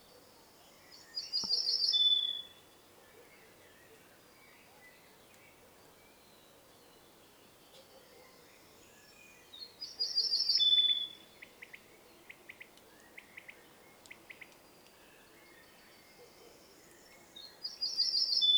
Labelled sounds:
Ortolan Bunting (Emberiza hortulana)
- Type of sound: song